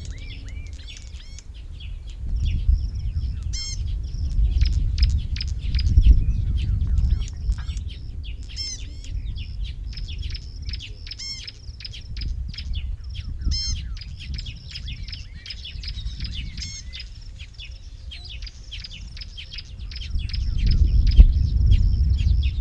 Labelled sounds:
Grey-backed Camaroptera (Camaroptera brevicaudata)
- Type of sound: call